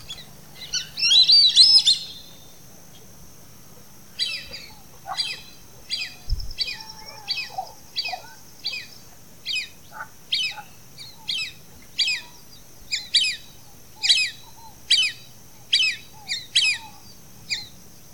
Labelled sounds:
Black-bellied Whistling Duck (Dendrocygna autumnalis)
- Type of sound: alarm call, song
- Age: adult
- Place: Santa Rita do Novo Destino, Goiás, Chácara Jayrson, Brazil
- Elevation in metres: 500
- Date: 2021-02-01 7:05
- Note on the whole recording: Casal com filhotes no lago alertando a minha presença